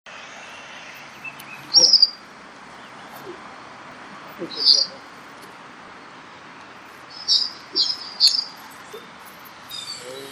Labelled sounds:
Sulphury Flycatcher (Tyrannopsis sulphurea)
- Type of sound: song
- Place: Goiânia, Goiás, Fazenda Lageado, Brazil
- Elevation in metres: 800
- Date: 2018-02-15 06:50